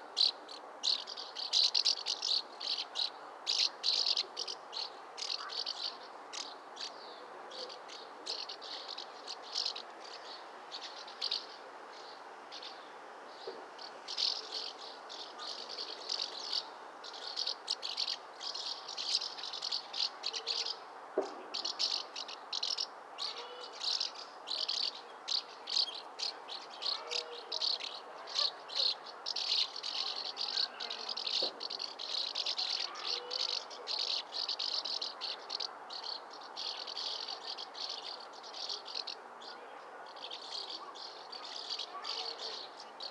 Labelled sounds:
Common House Martin (Delichon urbicum)
- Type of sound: flight call